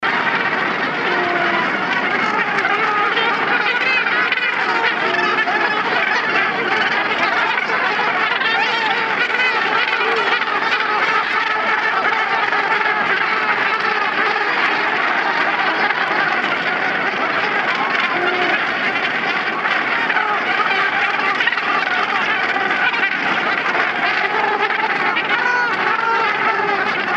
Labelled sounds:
Cape Gannet (Morus capensis)
- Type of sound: colony with thousands calling
- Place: Lambert's Bay, Western Cape, South Africa
- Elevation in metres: 0
- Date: 2019-10-21 12:35